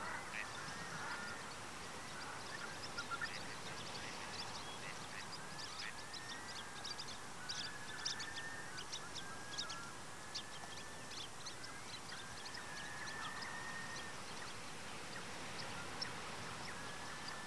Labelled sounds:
Sanderling (Calidris alba)
- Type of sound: nocturnal flight call
- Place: Coddstown, Wexford, County Wexford, Ireland
- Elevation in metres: 0
- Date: 2022-05-03 02:00